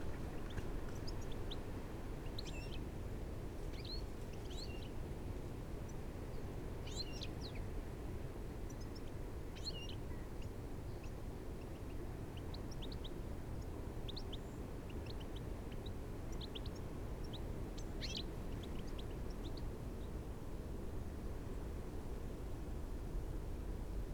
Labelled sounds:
European Goldfinch (Carduelis carduelis)
- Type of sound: call
- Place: Ryedale District (near West Lutton), North Yorkshire, England, United Kingdom
- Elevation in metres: 100
- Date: 2015-11-28 08:32
- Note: Goldfinch calls ... not filtered ... parabolic